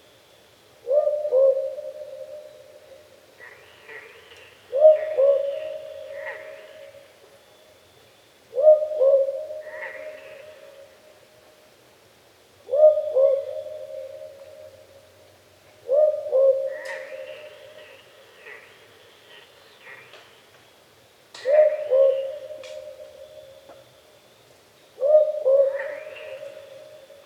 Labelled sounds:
Australian Boobook (Ninox boobook)
- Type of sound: song